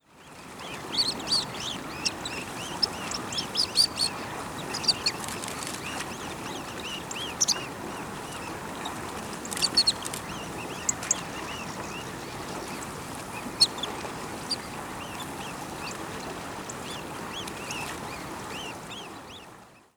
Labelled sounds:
Red Phalarope (Phalaropus fulicarius)
- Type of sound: call, flight call
- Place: La Pointe Beach (near Capbreton), Landes, Nouvelle-Aquitaine, France
- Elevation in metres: 10
- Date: 2021-01-02 11:33
- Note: A group of 19 Red Phalaropes filters used : amplification, high pass filter, fade in